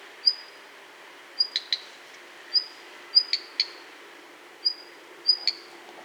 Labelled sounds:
Black Redstart (Phoenicurus ochruros)
- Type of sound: alarm call, begging call, call
- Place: Port-Vendres, Pyrénées-Orientales, Occitanie, France
- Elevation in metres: 40
- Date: 2018-05-20 06:00